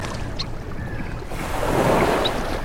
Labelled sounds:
Saunders's Tern (Sternula saundersi)
- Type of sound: call, flight call
- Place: Dibba Al Fujairah, Fujairah, United Arab Emirates
- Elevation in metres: 0
- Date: 2017-02-04 17:00